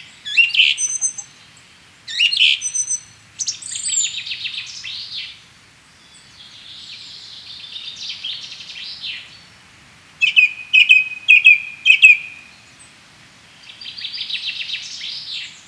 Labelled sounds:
Song Thrush (Turdus philomelos)
- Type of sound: song